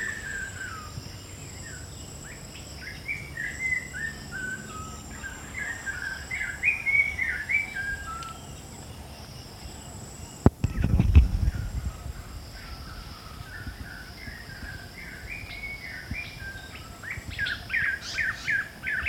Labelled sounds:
Grey-headed Bristlebill (Bleda canicapillus)
- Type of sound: song